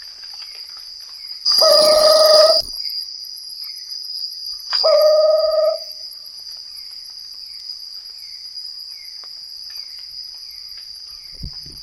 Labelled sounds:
Large Frogmouth (Batrachostomus auritus)
- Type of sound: call
- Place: Tenegang tributary, Lower Kinabatangan River, Sabah, Borneo, Malaysia
- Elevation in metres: 10
- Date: 2015-01-09 19:30